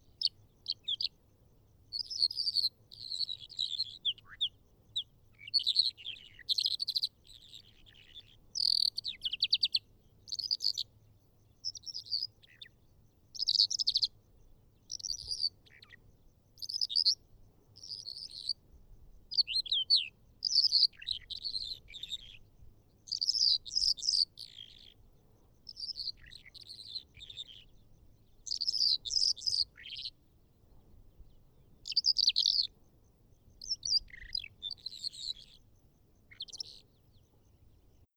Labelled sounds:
Bimaculated Lark (Melanocorypha bimaculata)
- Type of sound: song